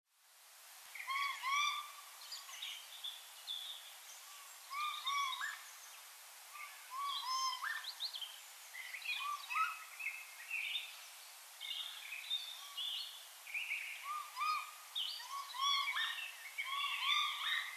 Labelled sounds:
Eurasian Jay (Garrulus glandarius)
- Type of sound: call
- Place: Madonas novads, Vidzeme, Latvia
- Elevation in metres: 100
- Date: 2017-04-20 08:44
- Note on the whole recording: Not seen. Recorded from webcam Lesser spotted eagle (Mazais erglis) 2 Madonas novads, Vidzeme, Latvia